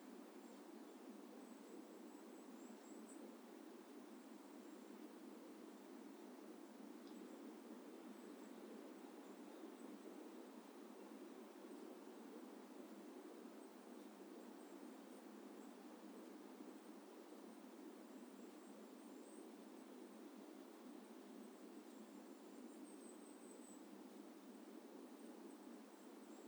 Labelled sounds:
Long-tailed Tit (Aegithalos caudatus)